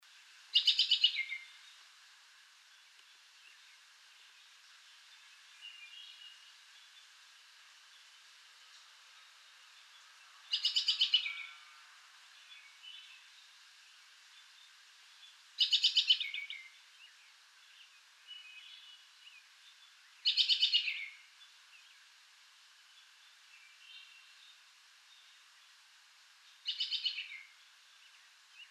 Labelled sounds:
American Robin (Turdus migratorius)
- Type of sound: call
- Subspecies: propinquus
- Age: adult
- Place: Lower Penstemon CG, South Hills, Idaho, United States
- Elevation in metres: 2000
- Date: 2018-06-12 20:07
- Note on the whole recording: vesper calling in a song-like pattern